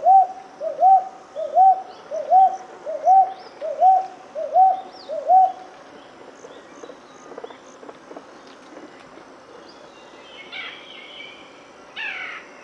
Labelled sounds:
Sultan's Cuckoo-Dove (Macropygia doreya)
- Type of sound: song